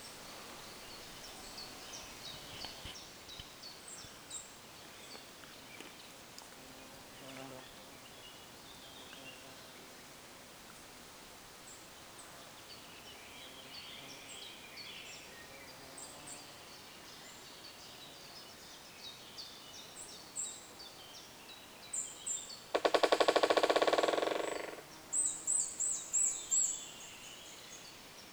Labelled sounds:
White-backed Woodpecker (Dendrocopos leucotos)
- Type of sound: drumming